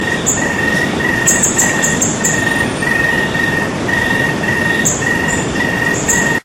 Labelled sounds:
Tatama Tapaculo (Scytalopus alvarezlopezi)
- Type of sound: cancion
- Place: DMI Agualinda, Apia, Risaralda, Colombia
- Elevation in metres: 2000
- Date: 2011-11-08
- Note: endémico